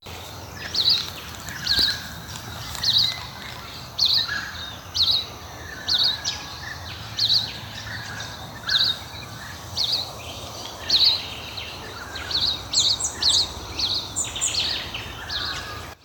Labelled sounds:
Silvereye (Zosterops lateralis)
- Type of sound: song
- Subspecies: lateralis
- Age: adult
- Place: Aspley, Brisbane City, Queensland, Australia
- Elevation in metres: 30
- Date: 2020-11-01 06:29